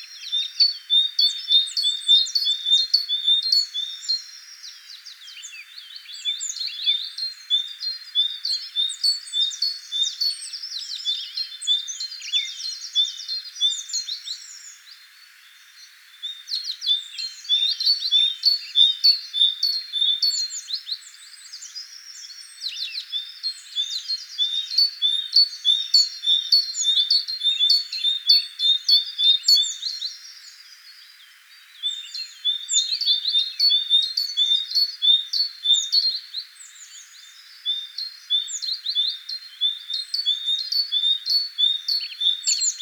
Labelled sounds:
Great Tit (Parus major)
- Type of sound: song